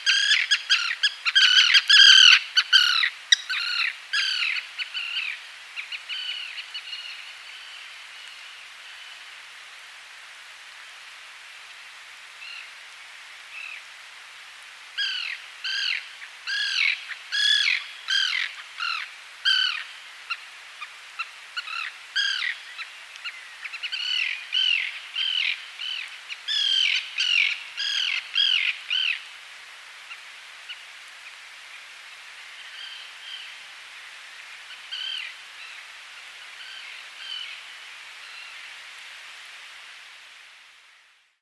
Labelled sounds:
Common Tern (Sterna hirundo)
- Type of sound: flight call